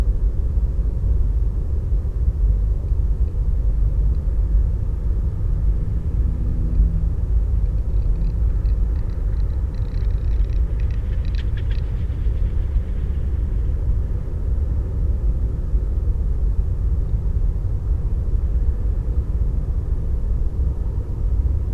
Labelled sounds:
Garganey (Spatula querquedula)
- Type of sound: nocturnal flight call
- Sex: male
- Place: Devesa de L'Albufera, Valencia, Spain
- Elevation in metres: 0
- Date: 2021-03-15 05:30